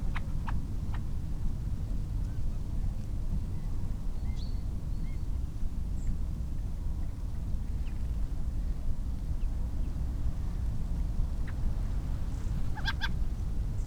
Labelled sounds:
Fieldfare (Turdus pilaris)